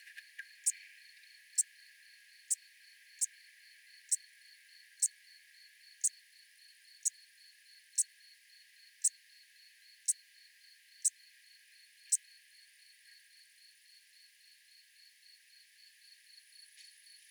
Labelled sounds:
Schmidt's Marbled Bush-cricket (Eupholidoptera schmidti)
- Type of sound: calling song